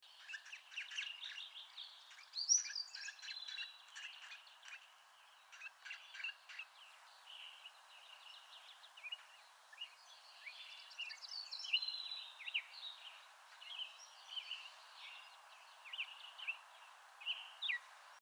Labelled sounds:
Hepatic Tanager (Piranga hepatica)
- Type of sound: call
- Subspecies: hepatica
- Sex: female, male
- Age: adult
- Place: Strayhorse Campground area, Greenlee County, Arizona, United States
- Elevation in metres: 2300
- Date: 2019-05-31 08:58
- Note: seeming fight between a pair (at least between a male and a female) with hoarse calls; [correct year is 2019, contra file name]